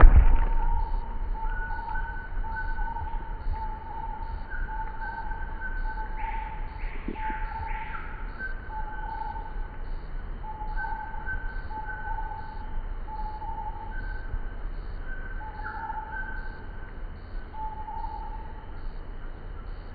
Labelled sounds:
Starred Wood Quail (Odontophorus stellatus)
- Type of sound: duet, song
- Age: adult
- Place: 10km West of Nueva Esperanza, Federico Roman, Pando Department, Bolivia
- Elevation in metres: 140
- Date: 2021-08-21 18:11
- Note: I am not sure about ID but as far I am able to judge these are Marbled Wood-Quail